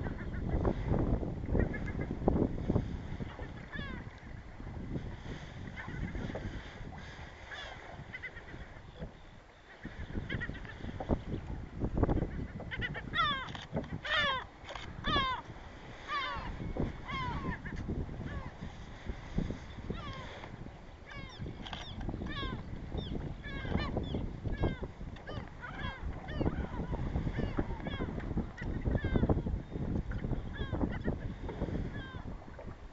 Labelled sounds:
Caspian Gull (Larus cachinnans)